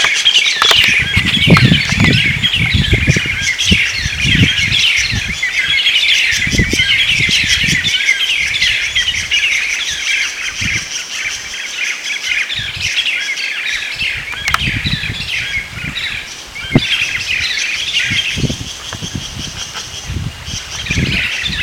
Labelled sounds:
Black-fronted Nunbird (Monasa nigrifrons)
- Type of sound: song
- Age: adult
- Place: Pousada Rio Trombetas, Brazil
- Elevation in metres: 80
- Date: 2020-08-25 17:00
- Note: casual observation